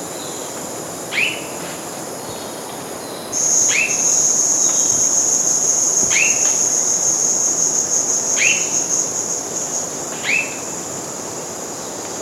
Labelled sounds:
Blue-rumped Manakin (Lepidothrix isidorei)